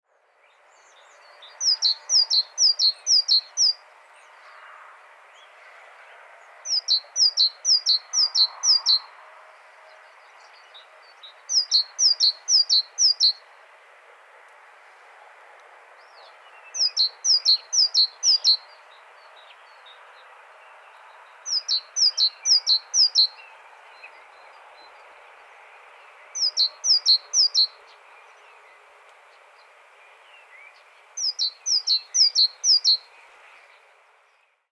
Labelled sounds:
Great Tit (Parus major)
- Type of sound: song
- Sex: male
- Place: Gmina Chorzele (near Budki), przasnyski, mazowieckie, Poland
- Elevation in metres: 120
- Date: 2015-04-21 10:00